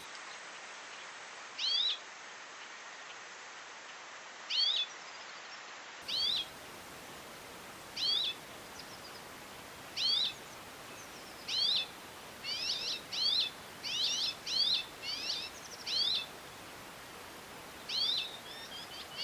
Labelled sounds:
Rock Sparrow (Petronia petronia)
- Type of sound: call